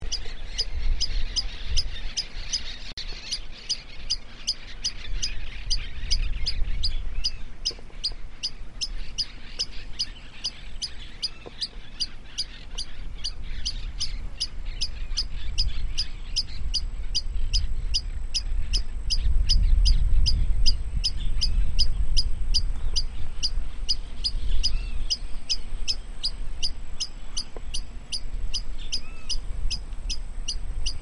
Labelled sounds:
Solitary Sandpiper (Tringa solitaria)
- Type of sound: call
- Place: Pantanal Wildlife Center, MT, Brazil
- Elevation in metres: 110
- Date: 2011-09-01 10:15
- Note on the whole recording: Long series of 'tik' calls from a bird in a mudflat near the lodge grounds. Some wind noise. Habitat is tropical deciduous woodland in dry season